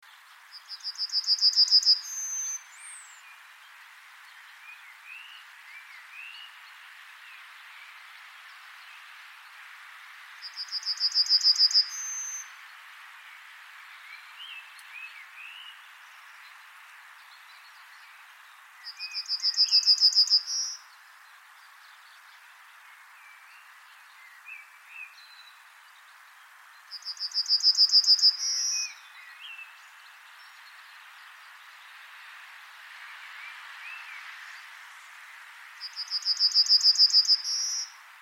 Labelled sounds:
Yellowhammer (Emberiza citrinella)
- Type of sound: song
- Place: Tollsträsket, Kirkkonummi, Uusimaa, Finland
- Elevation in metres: 10
- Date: 2015-04-25 05:52